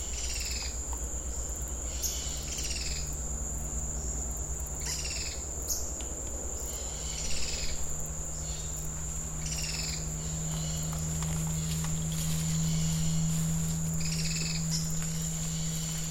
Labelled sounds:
Snethlage's Tody-Tyrant (Hemitriccus minor)
- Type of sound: call
- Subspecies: pallens
- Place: Careiro da Várzea, AM. Road from ferry, Brazil
- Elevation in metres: 20
- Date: 2017-09-08 10:30